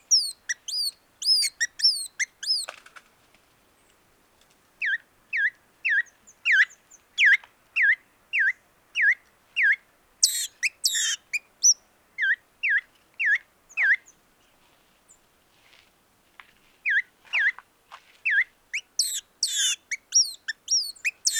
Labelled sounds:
Black-chested Mountain Tanager (Cnemathraupis eximia)
- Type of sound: song